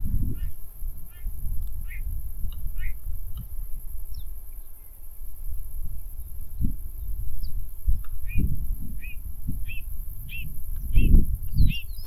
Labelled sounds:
Sharp-tailed Grass Tyrant (Culicivora caudacuta)
- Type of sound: song
- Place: Botucatu, São Paulo, Brazil
- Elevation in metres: 850
- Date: 2018-12-28 09:30